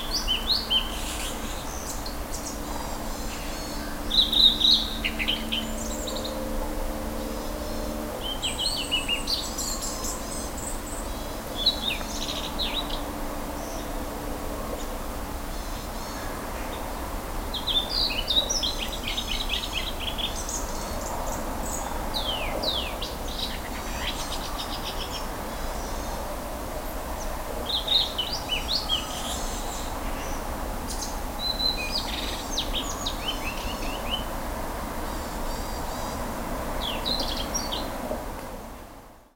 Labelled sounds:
Asian Brown Flycatcher (Muscicapa dauurica)
- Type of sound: song